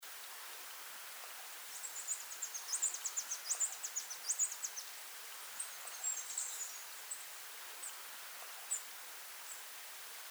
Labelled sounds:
Tyrian Metaltail (Metallura tyrianthina)
- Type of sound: call
- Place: Parque Natural Los Nevados, Colombia
- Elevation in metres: 3400
- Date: 2017-02-10 15:59
- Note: Habitat: pasture, elfin forest